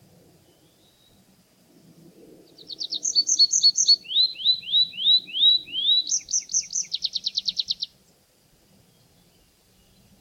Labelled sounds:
Semicollared Flycatcher (Ficedula semitorquata)
- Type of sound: song